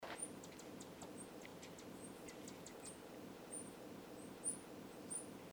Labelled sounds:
Stripe-headed Sparrow (Peucaea ruficauda)
- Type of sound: call, subsong
- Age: adult
- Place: Bello Horizonte, Cobano District, Provincia de Puntarenas, Costa Rica
- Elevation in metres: 20
- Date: 2020-03-05 08:30